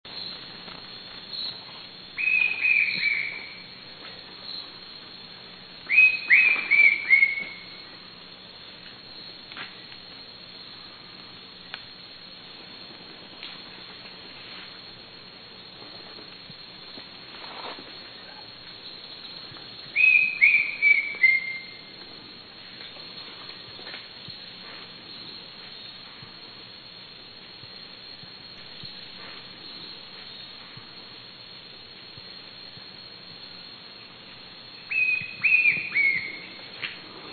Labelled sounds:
Cream-colored Woodpecker (Celeus flavus)
- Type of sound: song
- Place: La Selva Lodge, Sucumbios/Napo, Ecuador
- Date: 1996-07-12